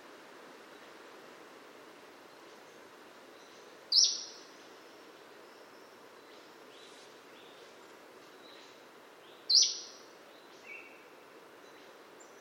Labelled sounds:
Rufous Scrubbird (Atrichornis rufescens)